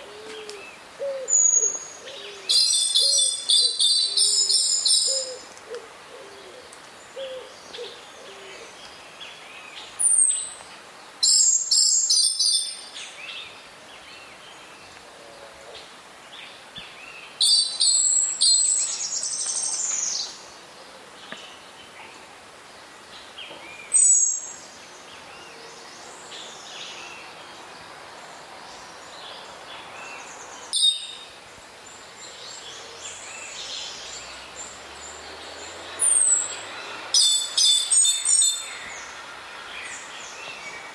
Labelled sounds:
Blacksmith Thrush (Turdus subalaris)
- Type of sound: song